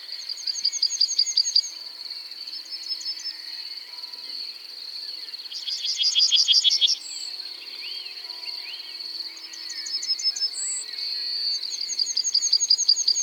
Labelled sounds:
Yellowhammer (Emberiza citrinella)
- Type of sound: song